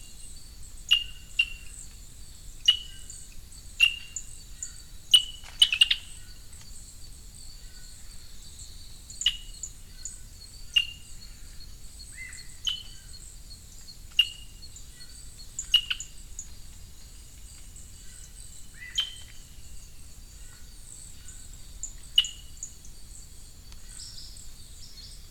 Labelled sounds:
Slaty Bristlefront (Merulaxis ater)
- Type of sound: call